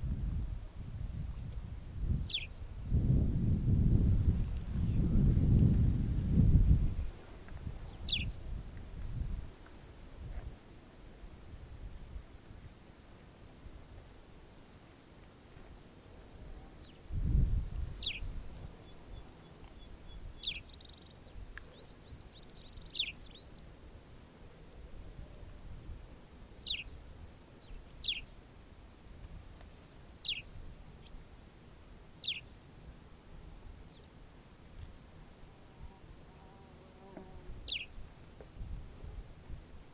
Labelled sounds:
Kenya Sparrow (Passer rufocinctus)
- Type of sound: song